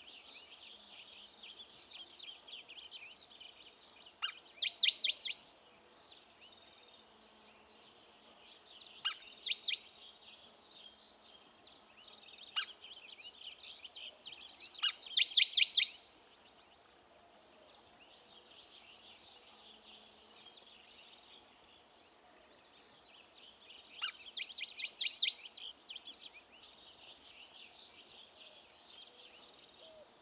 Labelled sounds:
Canyon Towhee (Melozone fusca)
- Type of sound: song